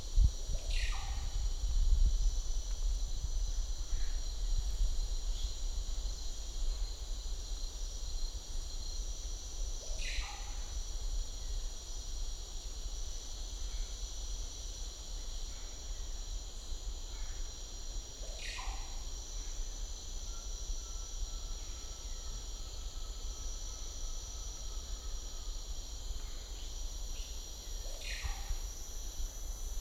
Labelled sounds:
Rusty-belted Tapaculo (Liosceles thoracicus)
- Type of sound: song